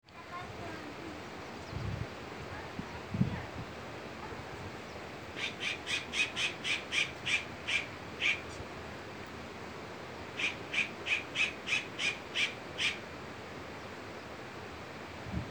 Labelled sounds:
Northern Mountain Cacique (Cacicus leucoramphus)
- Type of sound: song
- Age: adult
- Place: Cabañas Oyacachi, El Chaco, Napo, Ecuador
- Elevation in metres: 3200
- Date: 2019-08-12 09:48